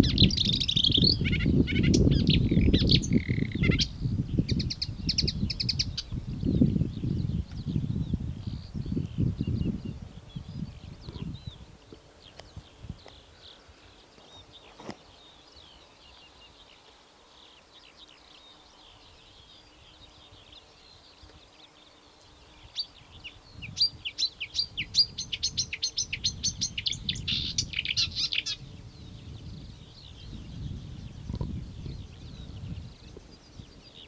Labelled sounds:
Marsh Warbler (Acrocephalus palustris)
- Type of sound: song